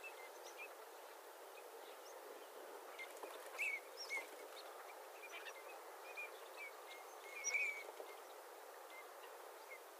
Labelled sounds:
Eurasian Teal (Anas crecca)